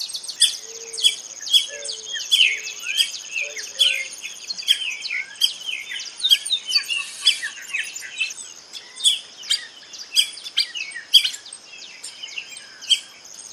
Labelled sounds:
Black-bellied Whistling Duck (Dendrocygna autumnalis)
- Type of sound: call
- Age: adult
- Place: Firminópolis, Goiás, Brazil
- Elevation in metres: 600
- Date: 2022-03-18 6:21